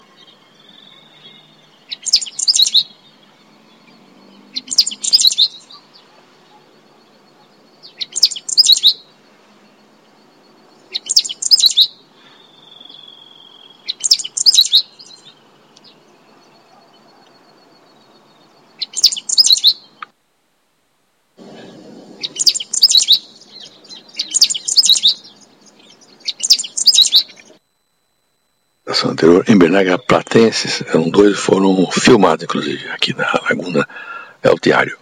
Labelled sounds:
Pampa Finch (Embernagra platensis)
- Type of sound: song
- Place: Laguna del Diario, Maldonado, Uruguay
- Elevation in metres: 10
- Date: 2012-02-29